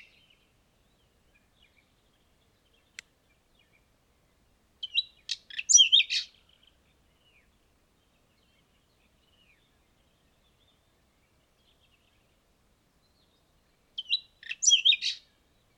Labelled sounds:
Whinchat (Saxicola rubetra)
- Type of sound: song